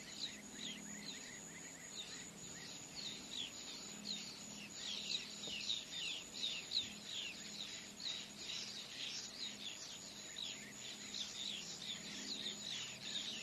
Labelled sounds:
Whiskered Tern (Chlidonias hybrida)